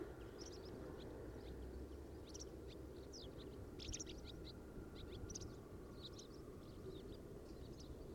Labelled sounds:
European Serin (Serinus serinus)
- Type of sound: flight call
- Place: Carolles, Manche, Normandie, France
- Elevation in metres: 70
- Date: 2021-09-21 10:00